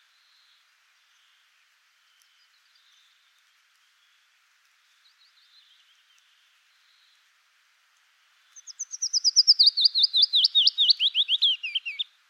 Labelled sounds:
Willow Warbler (Phylloscopus trochilus)
- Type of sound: song